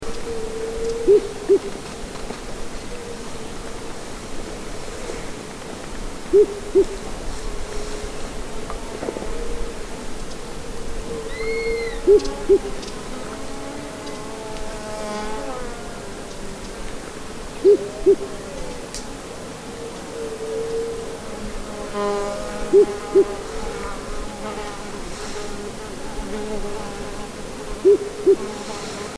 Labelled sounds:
Lesson's Motmot (Momotus lessonii)
- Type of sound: song
- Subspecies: lessonii
- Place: Cañon del Sumidero, Chiapas, Mexico
- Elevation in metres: 1200
- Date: 2015-03-21 08:59
- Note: Same bird as XC260256